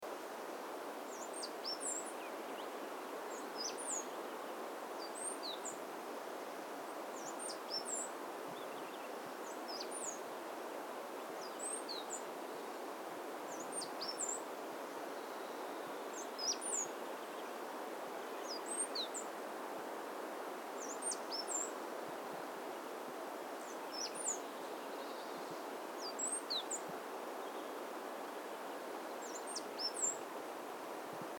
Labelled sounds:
Grey-browed Brushfinch (Arremon assimilis)
- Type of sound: call, song
- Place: Concepcion, Junín, Peru
- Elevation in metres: 2900
- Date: 2013-10-05 06:59